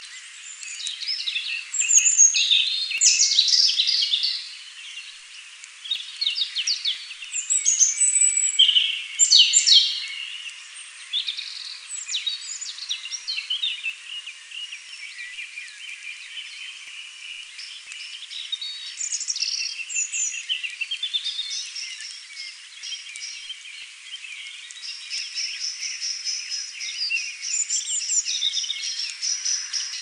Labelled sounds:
European Robin (Erithacus rubecula)
- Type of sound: song
- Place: Chartreuse mountains, France
- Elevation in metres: 1380
- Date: 2012-05-10 20:00